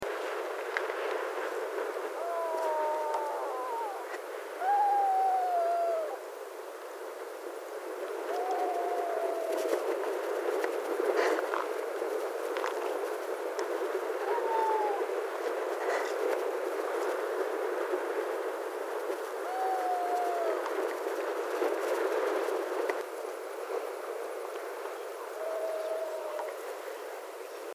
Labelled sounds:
Zino's Petrel (Pterodroma madeira)
- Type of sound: call
- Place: Pico do Arieiro, Madeira, Portugal
- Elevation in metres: 1800
- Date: 2009-08-02 23:12
- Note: What can I say? One of most impressive bird experiences ever: almost full moon, very strong winds and these rare birds flying like swifts in the moonlight with an incredible speed, cicles in their valley above the clouds. GO THERE! Crappy rec, sorry for that